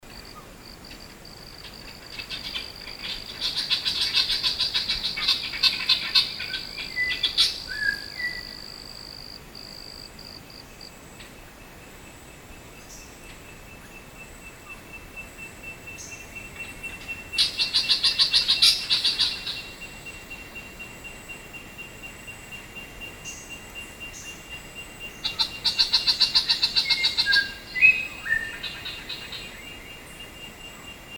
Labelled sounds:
Sooty Ant Tanager (Habia gutturalis)
- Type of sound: song
- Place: El Paujil ProAves Reserve, Santander, Colombia
- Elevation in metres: 200
- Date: 2011-12-02 10:17